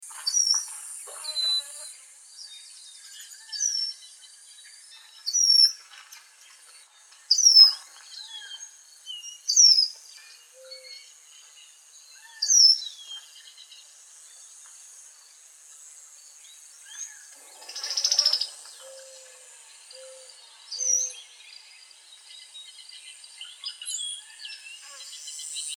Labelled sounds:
Brown-headed Cowbird (Molothrus ater)
- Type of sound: call, song
- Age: adult
- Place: Portal, Arizona, United States
- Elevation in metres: 1400
- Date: 2022-06-06 12:05
- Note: I heard a series of penetrating, high squeaks I did not recognize, and went for my recorder, getting these and seeing a male and female Brown-headed fly out; this does not capture the full impact of what I heard; I did not think Brown-headed had anything with which I was not familiar, but the loud, perched repetitions I heard mystified me